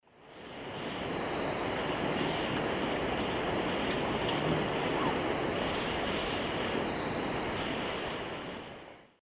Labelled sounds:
Geoffroy's Daggerbill (Schistes geoffroyi)
- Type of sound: flight call
- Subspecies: geoffroyi
- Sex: male
- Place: Napo: Volcán Sumaco, Ecuador
- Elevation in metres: 1700